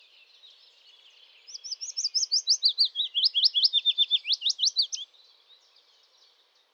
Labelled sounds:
Willow Warbler (Phylloscopus trochilus)
- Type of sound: song
- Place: Ville-d'Avray, Hauts-de-Seine, Île-de-France, France
- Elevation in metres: 130
- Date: 2020-04-23 07:00